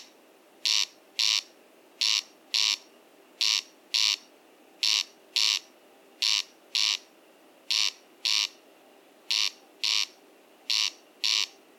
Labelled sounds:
Corn Crake (Crex crex)
- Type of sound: song